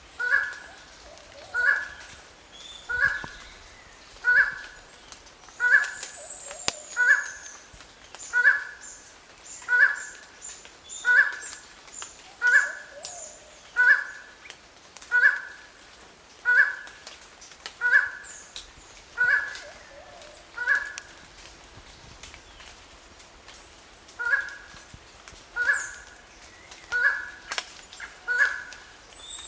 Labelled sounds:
Highland Tinamou (Nothocercus bonapartei)
- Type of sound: song